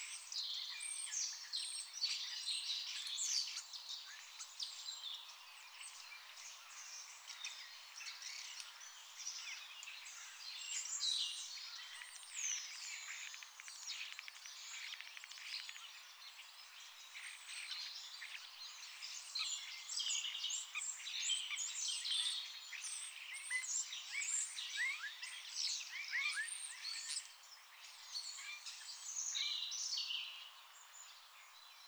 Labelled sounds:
Common Starling (Sturnus vulgaris)
- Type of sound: song